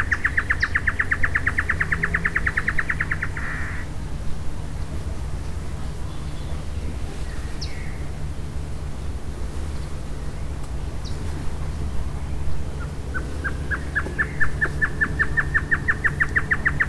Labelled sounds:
Great Antshrike (Taraba major)
- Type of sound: song